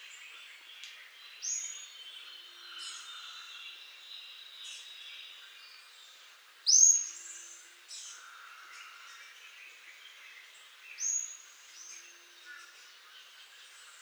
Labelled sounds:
Yellowish Flycatcher (Empidonax flavescens)
- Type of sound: call